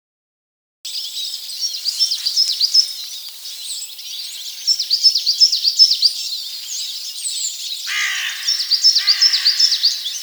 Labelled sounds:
Coal Tit (Periparus ater)
- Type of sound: song
- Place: forest near Hagenheim/Hofstetten (near Landsberg), Upper Bavaria, Bavaria, Germany
- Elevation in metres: 700
- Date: 2016-02-09 11:25